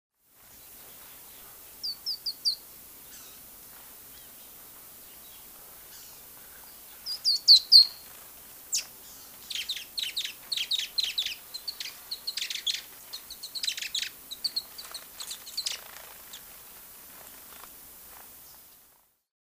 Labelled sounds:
Verdin (Auriparus flaviceps)
- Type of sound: call
- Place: Patagonia Lake SP, Santa Cruz County, Arizona, United States
- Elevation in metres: 1200
- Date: 2016-12-27 10:26
- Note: it call twice and then one called in an interaction